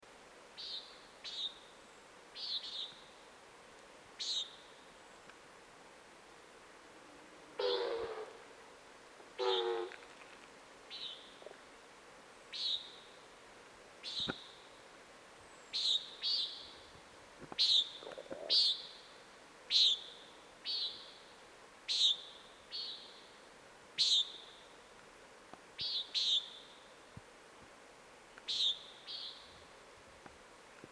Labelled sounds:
Common Nighthawk (Chordeiles minor)
- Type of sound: call, flight call
- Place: Mugaha Marsh, Mackenzie, British Columbia, Canada
- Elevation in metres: 650
- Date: 2016-08-03 21:00
- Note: Two birds in side-by-side fly-off